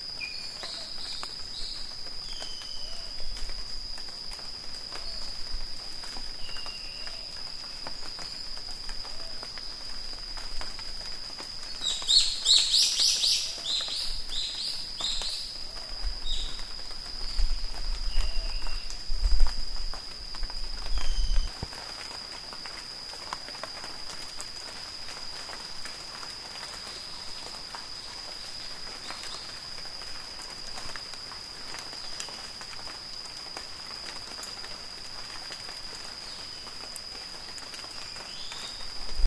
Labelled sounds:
Brown-eared Bulbul (Hypsipetes amaurotis)
- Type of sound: call